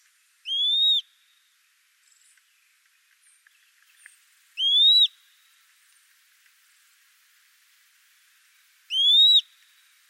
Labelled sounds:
Stolid Flycatcher (Myiarchus stolidus)
- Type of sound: call
- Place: Distrito Municipal de Mencía, Pedernales, Pedernales, Dominican Republic
- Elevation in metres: 1000
- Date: 2016-03-19 11:00